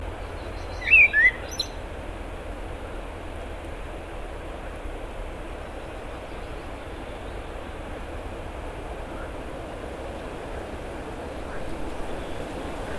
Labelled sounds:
Common Blackbird (Turdus merula)
- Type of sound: song
- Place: Oostvoorne, Zuid-holland, Netherlands
- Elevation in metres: 0
- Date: 2011-05-01 12:30
- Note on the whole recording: rather subdued song